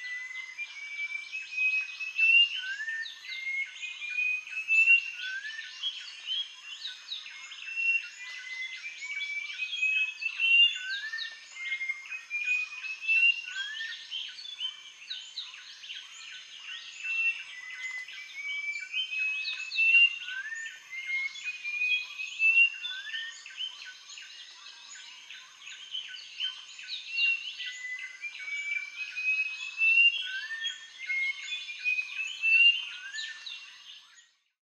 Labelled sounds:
Sooty-capped Babbler (Malacopteron affine)
- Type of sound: song